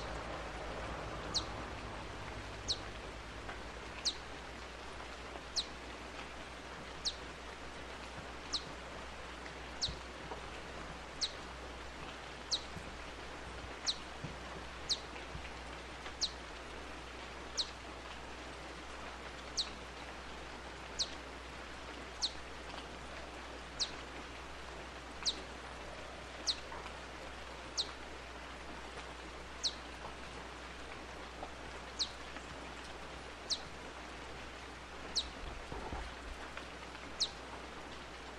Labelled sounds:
Fawn-breasted Brilliant (Heliodoxa rubinoides)
- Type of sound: call